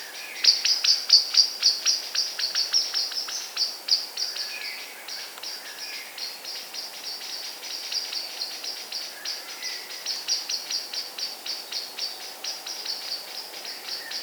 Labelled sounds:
Common Blackbird (Turdus merula)
- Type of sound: call
- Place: Gemeinde Dünserberg (near Dünserberg), Feldkirch, Vorarlberg, Austria
- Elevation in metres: 1400
- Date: 2021-03-02 18:15